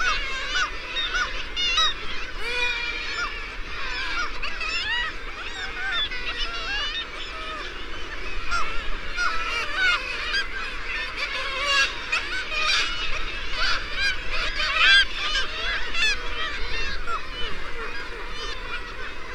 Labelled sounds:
Black-legged Kittiwake (Rissa tridactyla)